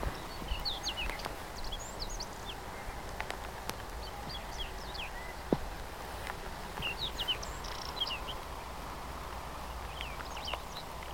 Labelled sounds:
Whinchat (Saxicola rubetra)
- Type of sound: song
- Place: Ringsted, Ringsted Municipality, Region Zealand, Denmark
- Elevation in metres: 30
- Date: 2022-05-10 17:08